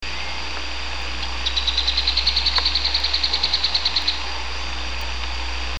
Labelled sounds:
Little Woodpecker (Veniliornis passerinus)
- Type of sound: song
- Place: Parque Dois Irmãos, Recife, Pernambuco, Brazil
- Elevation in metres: 0
- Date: 2006-10-08 7:50
- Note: Edge of forest